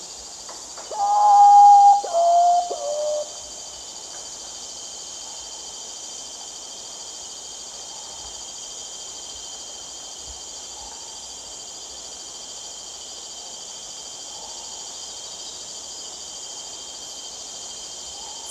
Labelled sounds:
Common Potoo (Nyctibius griseus)
- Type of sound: song